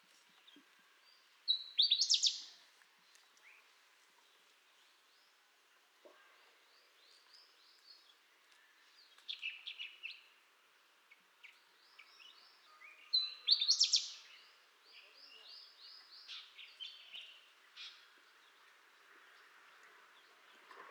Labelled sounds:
Pale-footed Bush Warbler (Urosphena pallidipes)
- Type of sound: song
- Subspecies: laurentei
- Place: Ruili, Dehong Zhou, Yunnan Province, China
- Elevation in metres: 800
- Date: 2011-02-25 08:00
- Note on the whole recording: Roadside grassy shrub. Normalised, 5dB NR, 12dB HP 1kHz